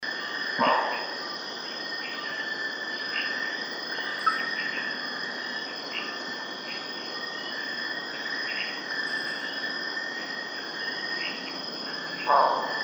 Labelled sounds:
Philippine Frogmouth (Batrachostomus septimus)
- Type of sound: call
- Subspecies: septimus
- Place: trail behind HQ, Paranas, Samar National Park, Eastern Visayas, Philippines
- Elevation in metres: 200
- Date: 2020-02-25 19:44